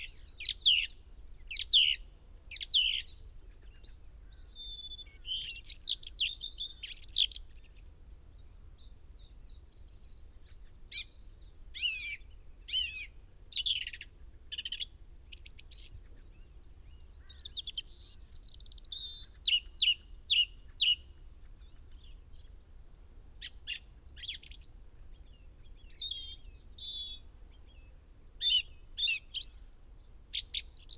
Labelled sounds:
Song Thrush (Turdus philomelos)
- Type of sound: song
- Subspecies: clarkei
- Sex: male
- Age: adult
- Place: Ryedale District (near Helperthorpe), North Yorkshire, England, United Kingdom
- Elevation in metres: 90
- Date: 2021-02-22 07:26